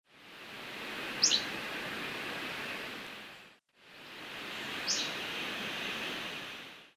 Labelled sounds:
Hammond's Flycatcher (Empidonax hammondii)
- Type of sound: song
- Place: Stampede Pass, WA, United States
- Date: 2012-07-11 10:30
- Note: Two brief fragments